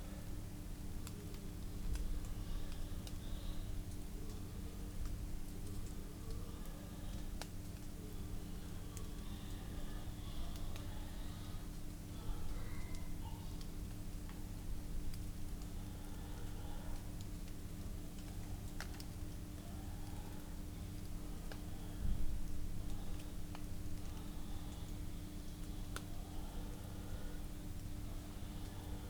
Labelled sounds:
Tawny Owl (Strix aluco)
- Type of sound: call